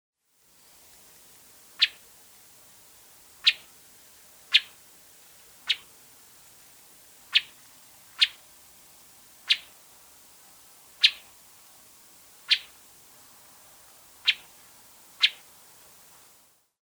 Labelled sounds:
Hepatic Tanager (Piranga hepatica)
- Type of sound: call
- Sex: female
- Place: Mount Hopkins Rd, Santa Cruz County, Arizona, United States
- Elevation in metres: 1700
- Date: 2022-02-11 09:00